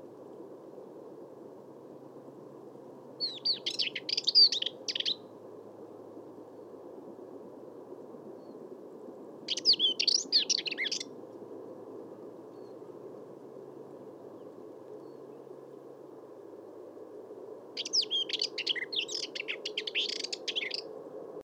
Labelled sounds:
Menetries's Warbler (Curruca mystacea)
- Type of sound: song